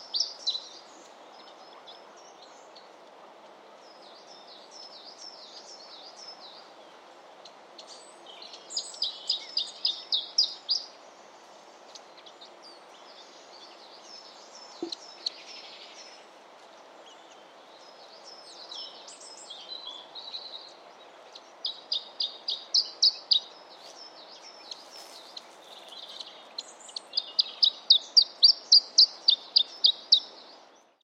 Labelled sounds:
Iberian Chiffchaff (Phylloscopus ibericus)
- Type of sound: subsong